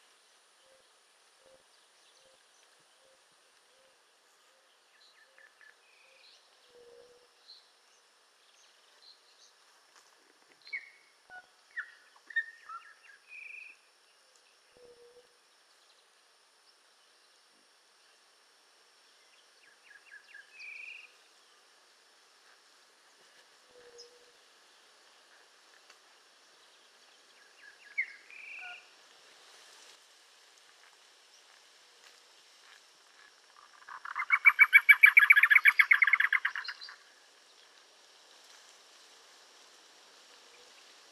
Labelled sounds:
Chotoy Spinetail (Schoeniophylax phryganophilus)